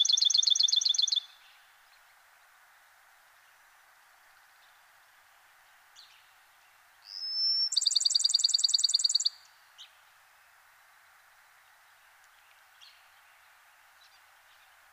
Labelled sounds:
Bachman's Sparrow (Peucaea aestivalis)
- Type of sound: song